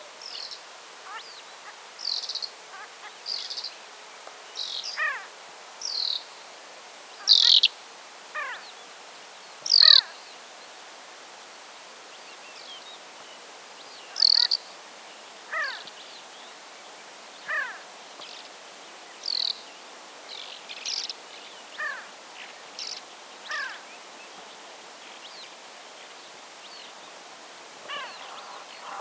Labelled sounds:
Mediterranean Short-toed Lark (Alaudala rufescens)
- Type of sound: call, flight call
- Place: Tudela (near Ablitas), Navarra, Navarra, Spain
- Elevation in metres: 380
- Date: 2018-07-03 07:00